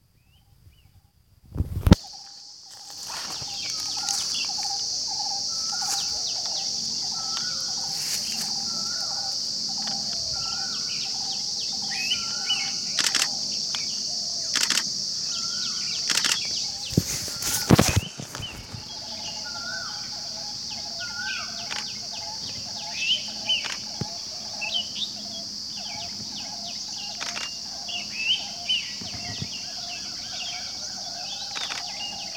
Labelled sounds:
Indian Pitta (Pitta brachyura)
- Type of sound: call